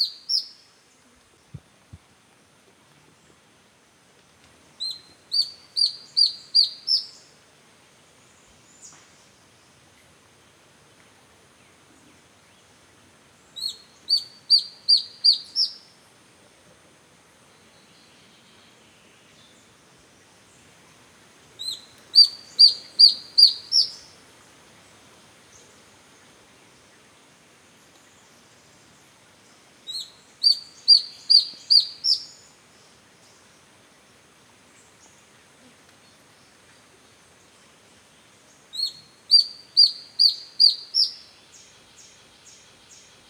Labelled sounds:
Magdalena Antbird (Sipia palliata)
- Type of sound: song